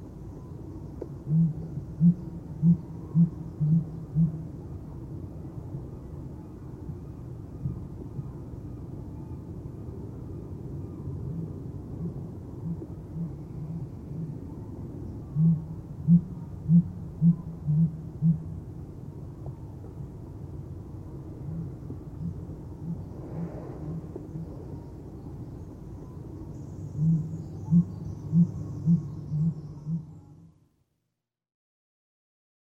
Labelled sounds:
Sooty Grouse (Dendragapus fuliginosus)
- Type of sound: call